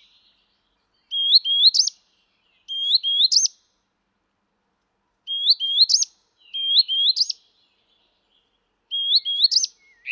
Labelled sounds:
Blyth's Reed Warbler (Acrocephalus dumetorum)
- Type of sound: song